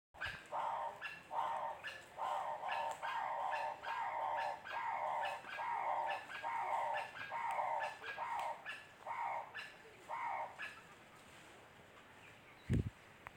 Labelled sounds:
Hartlaub's Turaco (Tauraco hartlaubi)
- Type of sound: call
- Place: Loitokitok forest near the outward bound school, Kenya
- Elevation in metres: 1800
- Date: 2020-07-22 11:21
- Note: two birds responding to each other